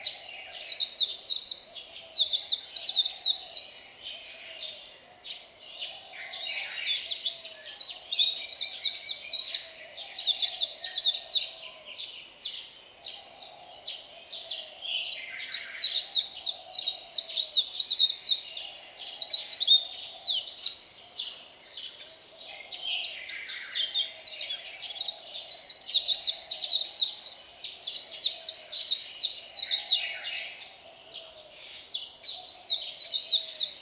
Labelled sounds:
Swinhoe's White-eye (Zosterops simplex)
- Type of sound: dawn song